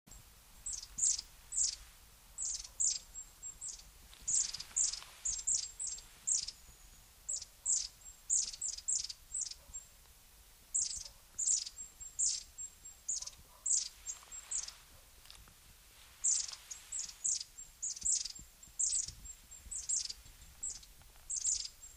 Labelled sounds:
Long-tailed Tit (Aegithalos caudatus)
- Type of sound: call
- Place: refugio de la serpiente, estepa, Sevilla, Andalucía, Spain
- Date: 2015-12-21
- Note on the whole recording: Bosque de repoblación de pino carrasco en sierra caliza con denso sotobosque de palmito